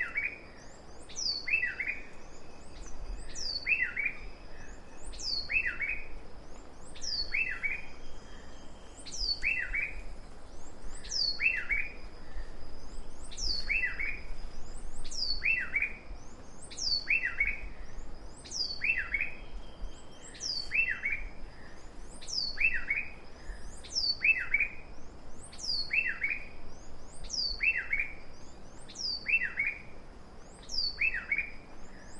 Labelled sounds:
Grey-breasted Wood Wren (Henicorhina leucophrys)
- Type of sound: song